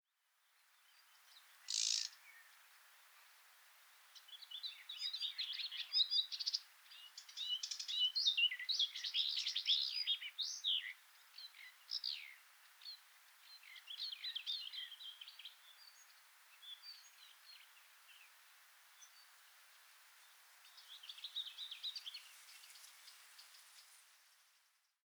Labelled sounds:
Large-billed Reed Warbler (Acrocephalus orinus)
- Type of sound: call, subsong
- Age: adult
- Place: Shughnon, Gorno-Badakhshan Autonomous Province, Tajikistan
- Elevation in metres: 2000
- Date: 2022-06-17 07:00